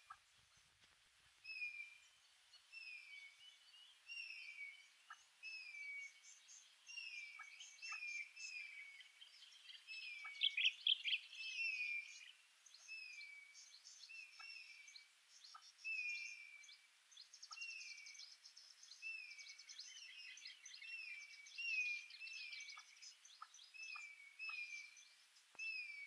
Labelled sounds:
African Grey Hornbill (Lophoceros nasutus)
- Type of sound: call